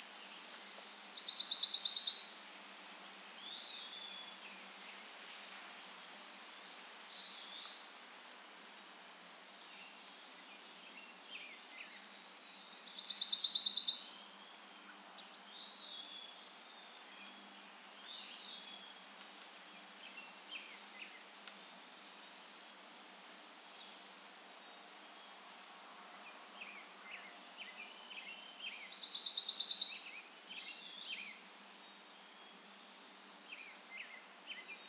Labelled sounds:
Cerulean Warbler (Setophaga cerulea)